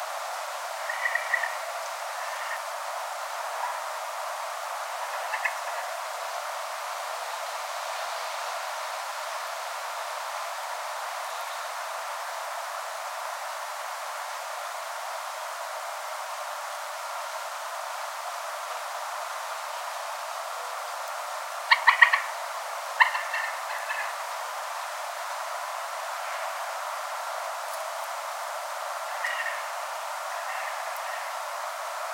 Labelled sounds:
Common Moorhen (Gallinula chloropus)
- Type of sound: flight call
- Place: tuin Guus, Laplacestraat Amsterdam, Netherlands
- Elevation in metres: 0
- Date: 2019-04-02 01:08
- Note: normalized a bit. recorded in urban garden, surrounded by houses 10 meters high